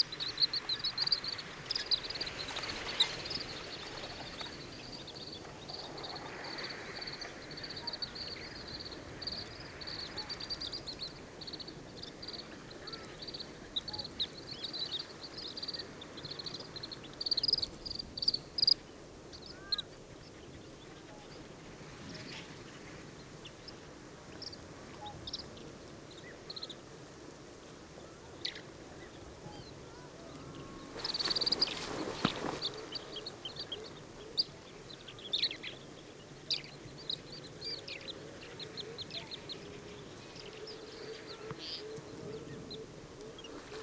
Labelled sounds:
Little Stint (Calidris minuta)
- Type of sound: flight call